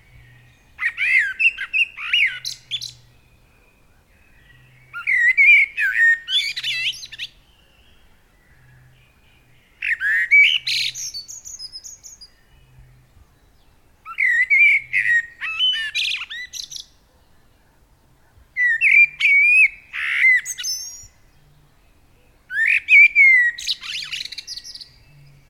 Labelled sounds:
Common Blackbird (Turdus merula)
- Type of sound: song